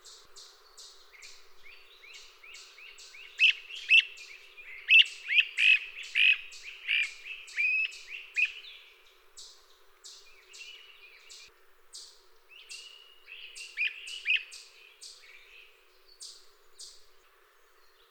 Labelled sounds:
Great Crested Flycatcher (Myiarchus crinitus)
- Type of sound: call
- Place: United States Sewanee, Franklin County, Tennessee, United States
- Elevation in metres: 580
- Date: 2007-05-08 08:24